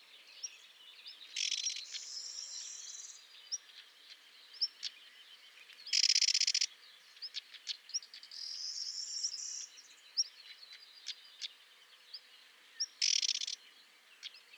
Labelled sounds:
Spectacled Warbler (Curruca conspicillata)